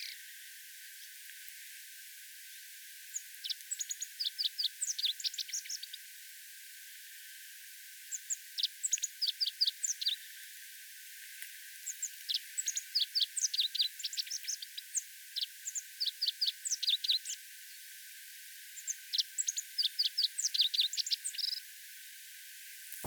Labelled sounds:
Rock Bunting (Emberiza cia)
- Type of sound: song